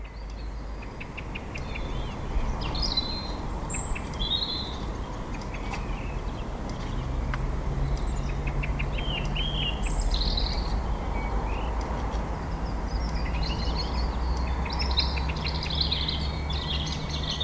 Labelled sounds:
European Robin (Erithacus rubecula)
- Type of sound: song
- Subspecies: melophilus
- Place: Malvern, Worcestershire, England, United Kingdom
- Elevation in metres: 60
- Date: 2013-05-02 20:00
- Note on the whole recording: Two birds singing at dusk in suburban gardens